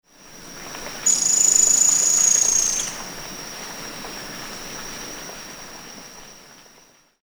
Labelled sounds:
White-barred Piculet (Picumnus cirratus)
- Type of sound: canto
- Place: RPPN Estação Veracel, Porto Seguro-BA, Bahia, Brazil
- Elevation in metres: 80
- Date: 2017-07-06 08:00
- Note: habitat:Mata Atlântica - baixada; recorder:Sony PCM-M10; microphone:Sennheiser ME-066; volume setting:7.; weather:Nublado